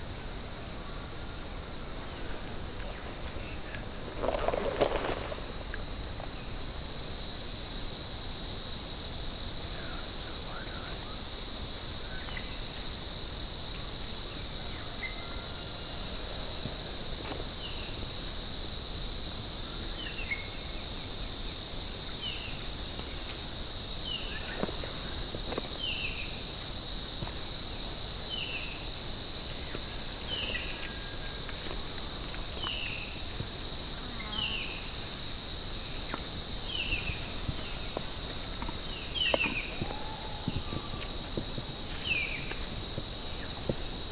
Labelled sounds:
Malaita White-eye (Zosterops stresemanni)